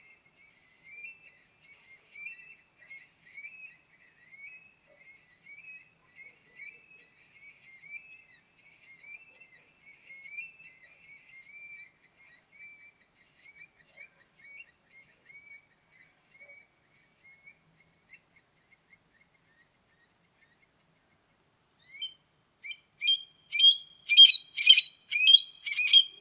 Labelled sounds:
Eurasian Stone-curlew (Burhinus oedicnemus)